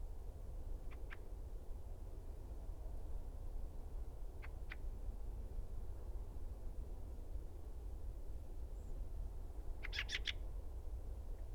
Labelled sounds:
Fieldfare (Turdus pilaris)